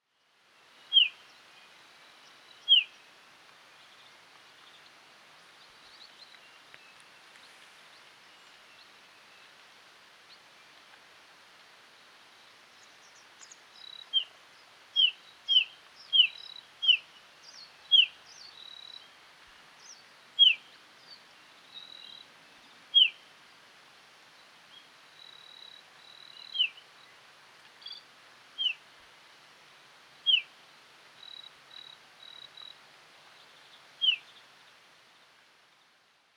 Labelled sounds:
Pied Bush Chat (Saxicola caprata)
- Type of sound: call
- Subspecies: burmanicus
- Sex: male
- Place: Boun Neua SW, Phongsaly, Laos
- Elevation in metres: 950
- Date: 2023-11-27 06:45